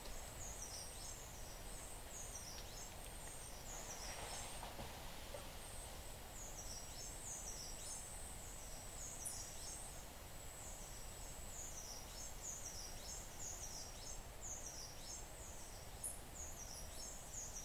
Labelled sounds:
Little Hermit (Phaethornis longuemareus)
- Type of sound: song